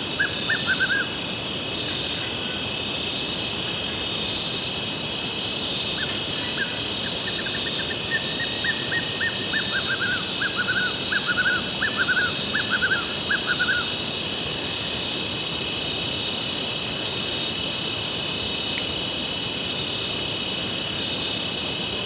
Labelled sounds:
Lyre-tailed Nightjar (Uropsalis lyra)